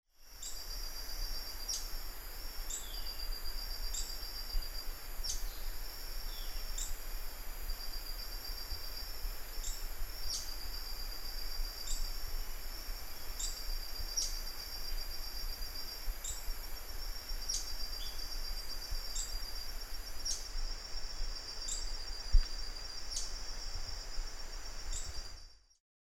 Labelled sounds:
Napo Sabrewing (Campylopterus villaviscensio)
- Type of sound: song
- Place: Wildsumaco, 5km NW Guagua Sumaco, Napo, Ecuador
- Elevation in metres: 1300
- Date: 2012-06-12 11:00
- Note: Natural song from a male perched 1.5 above ground in forest understory